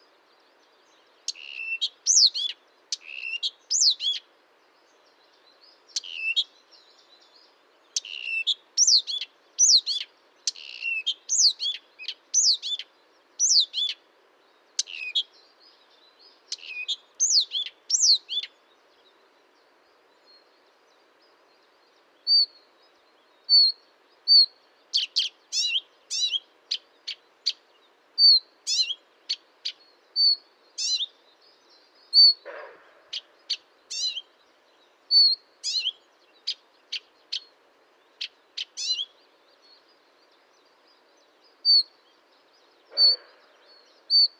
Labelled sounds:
Blyth's Reed Warbler (Acrocephalus dumetorum)
- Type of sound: song